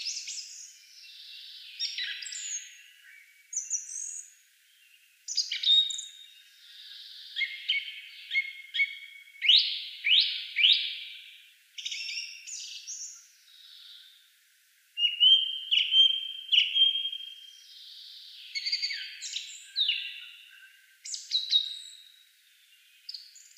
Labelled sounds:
Song Thrush (Turdus philomelos)
- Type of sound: song